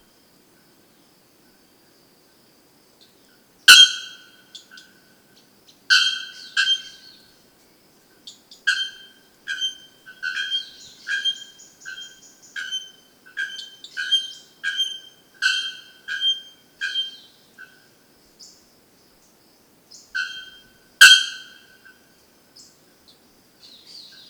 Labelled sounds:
Bare-throated Bellbird (Procnias nudicollis)